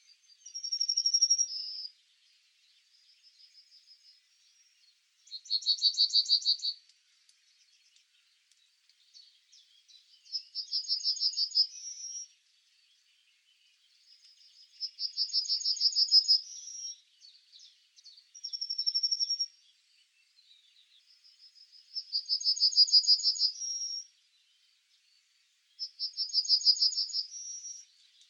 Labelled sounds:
Yellowhammer (Emberiza citrinella)
- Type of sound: song
- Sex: male
- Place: Fermanville, Manche, Normandie, France
- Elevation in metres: 80
- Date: 2018-06-04 14:30